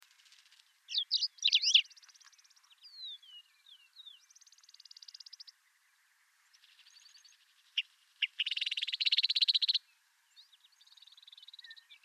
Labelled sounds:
Western Meadowlark (Sturnella neglecta)
- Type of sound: call, song
- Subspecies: neglecta
- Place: State Line Road, Hidalgo County, New Mexico, United States
- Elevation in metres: 1200
- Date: 2020-03-20 07:29